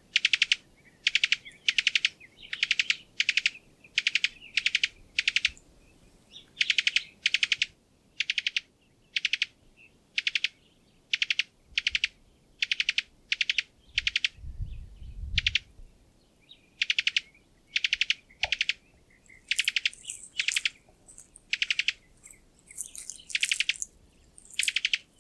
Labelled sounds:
Cuban Tody (Todus multicolor)
- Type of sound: song